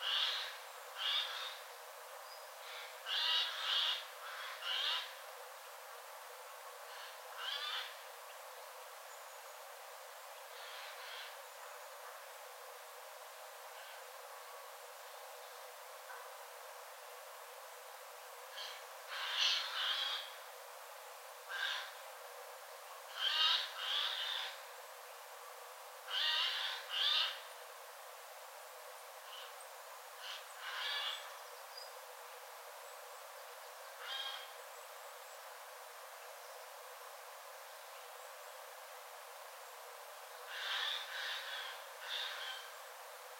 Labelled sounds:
Eurasian Jay (Garrulus glandarius)
- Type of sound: call